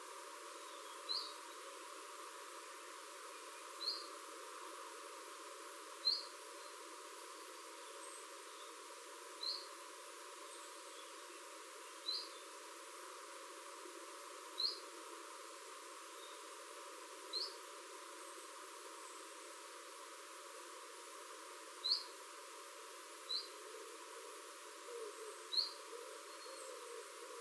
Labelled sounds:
Common Chiffchaff (Phylloscopus collybita)
- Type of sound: call